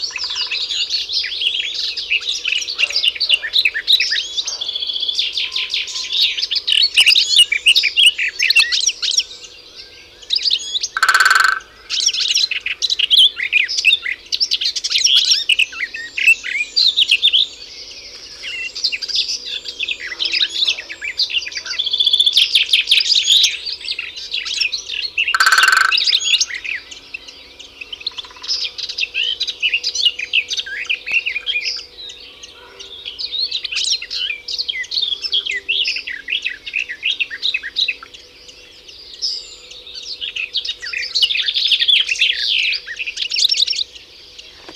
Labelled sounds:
Garden Warbler (Sylvia borin)
- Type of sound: song